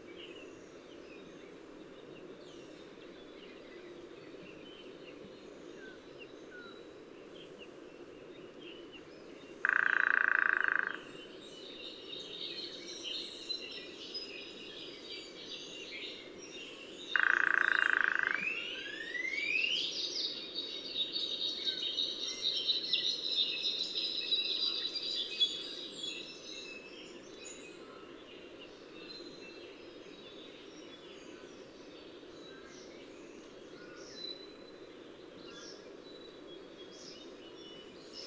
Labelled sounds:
Hairy Woodpecker (Leuconotopicus villosus)
- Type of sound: drumming